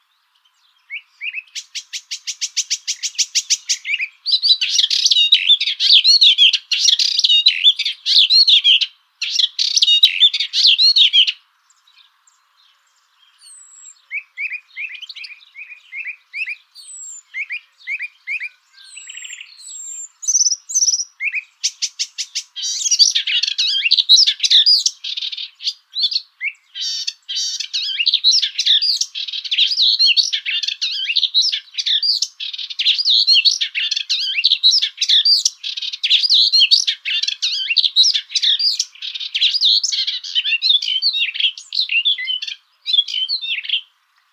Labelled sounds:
Melodious Warbler (Hippolais polyglotta)
- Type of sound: song
- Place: Grosseto, Provincia di Grosseto, Toscana, Italy
- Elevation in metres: 0
- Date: 2015-05-20 06:00